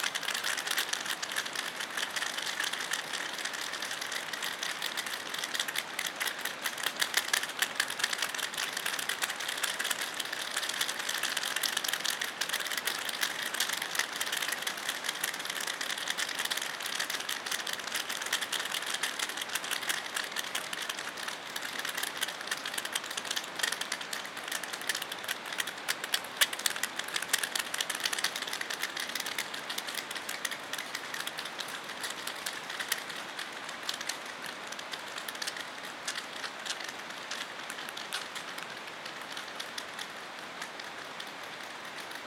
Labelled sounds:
Oilbird (Steatornis caripensis)